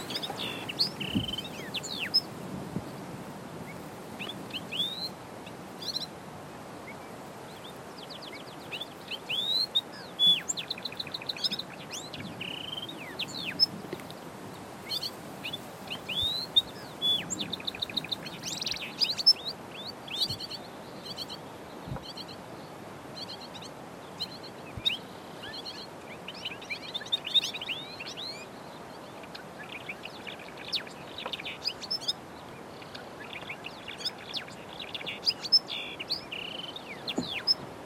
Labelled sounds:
Black-headed Canary (Serinus alario)
- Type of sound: song
- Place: Grahamstown, Western District, Eastern Cape, South Africa
- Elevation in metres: 440
- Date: 2017-10-28 08:00
- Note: Male bird seen singing to a female in a small bush in the early morning in spring